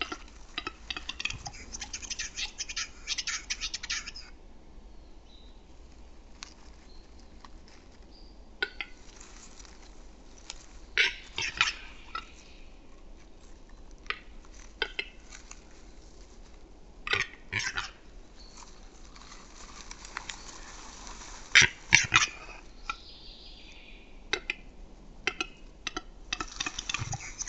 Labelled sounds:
Western Capercaillie (Tetrao urogallus)